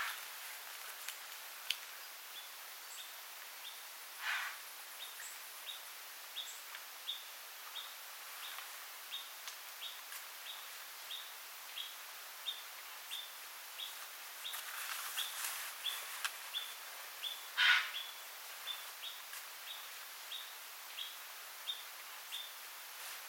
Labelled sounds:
Crested Satinbird (Cnemophilus macgregorii)
- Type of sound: call